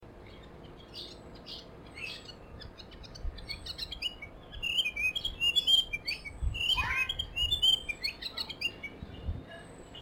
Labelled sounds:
Mangrove Gerygone (Gerygone levigaster)
- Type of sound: song
- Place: Tweed Heads South, Tweed Shire Council, New South Wales, Australia
- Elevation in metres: 0
- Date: 2021-01-23 10:30